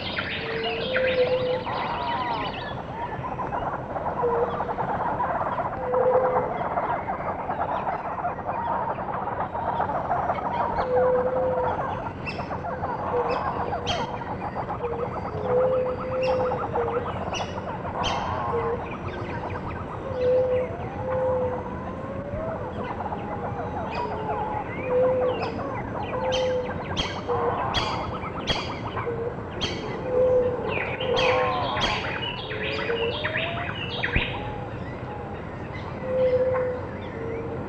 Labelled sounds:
Grey-fronted Dove (Leptotila rufaxilla)
- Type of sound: song